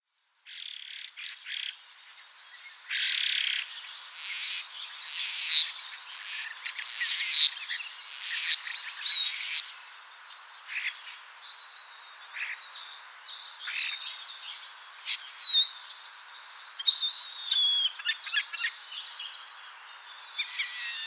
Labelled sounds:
Common Starling (Sturnus vulgaris)
- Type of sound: song
- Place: Verdalsora, Verdal, Nord-Trøndelag, Norway
- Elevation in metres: 0
- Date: 2015-05-18 12:00